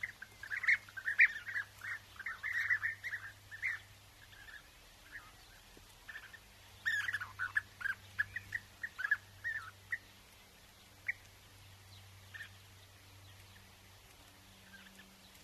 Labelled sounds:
European Bee-eater (Merops apiaster)